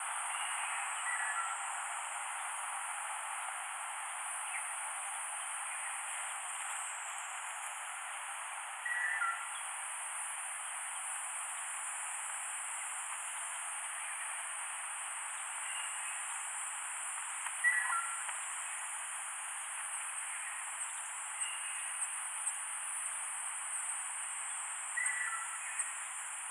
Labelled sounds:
Greater Racket-tailed Drongo (Dicrurus paradiseus)
- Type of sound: call
- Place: Diglipur_Seven_Families_small_village_north_Andaman_India, India
- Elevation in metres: 6
- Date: 2022-03-16 08:11